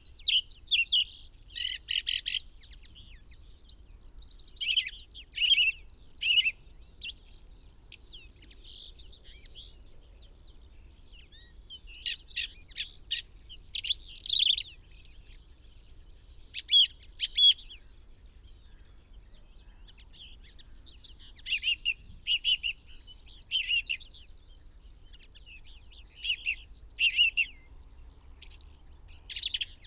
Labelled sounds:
Song Thrush (Turdus philomelos)
- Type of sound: song